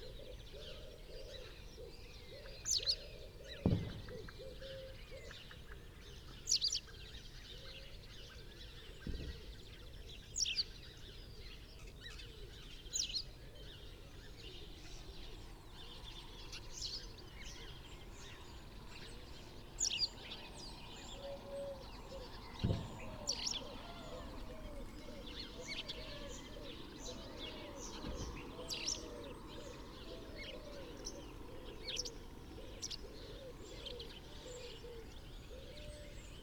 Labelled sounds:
Common Starling (Sturnus vulgaris)
- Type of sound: call